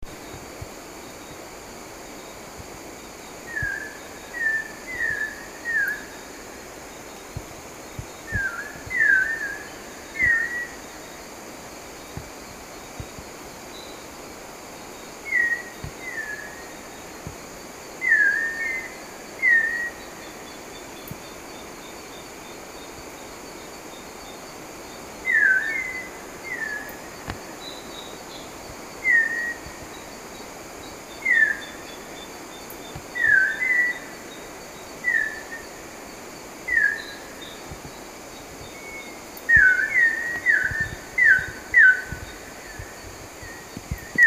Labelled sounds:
Anjouan Scops Owl (Otus capnodes)
- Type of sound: call
- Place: Lake Dzialandze, Anjouan, Comoros
- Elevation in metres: 950
- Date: 2012-08-05 19:00